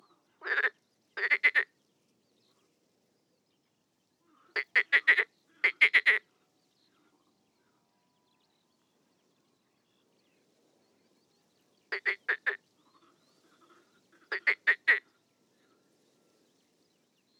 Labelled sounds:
Balkan frog (Pelophylax kurtmuelleri)
- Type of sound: advertisement call
- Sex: male
- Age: adult
- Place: Daviaud - Lim023 - Fauquerie, France
- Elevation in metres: 0
- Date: 2023-04-20 10:23